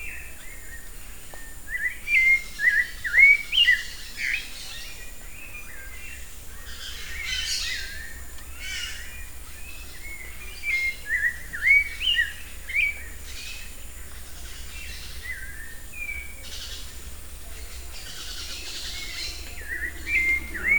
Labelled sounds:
Clay-colored Thrush (Turdus grayi)